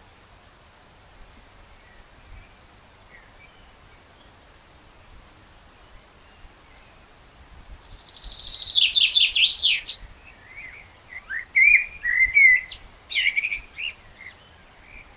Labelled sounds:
Common Blackbird (Turdus merula)
- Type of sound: song